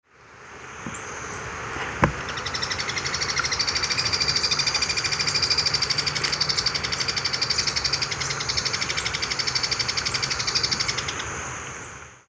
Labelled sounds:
Buff-fronted Foliage-gleaner (Dendroma rufa)
- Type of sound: song
- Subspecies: riveti
- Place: Pichincha: ridge between Río Mindo and Río Nambillo, 3 km SE Mindo, Ecuador
- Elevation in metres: 1620
- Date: 1997-05-28 15:30